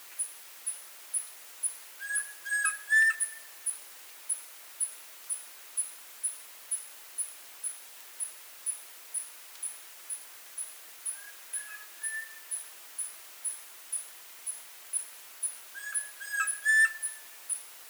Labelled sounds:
Rusty-tinged Antpitta (Grallaria przewalskii)
- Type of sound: song